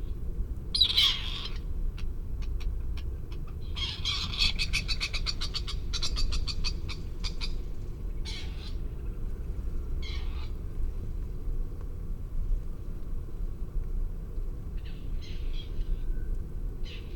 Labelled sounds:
Grey Partridge (Perdix perdix)
- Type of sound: call